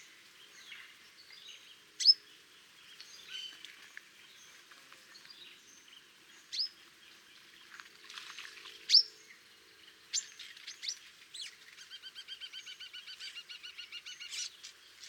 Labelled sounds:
Brown-throated Sunbird (Anthreptes malacensis)